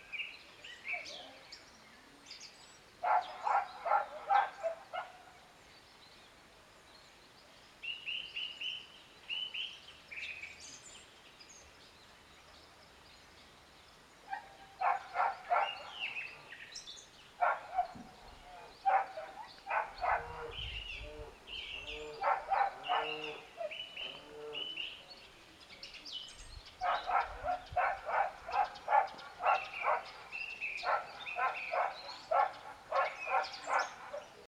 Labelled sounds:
Song Thrush (Turdus philomelos)
- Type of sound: song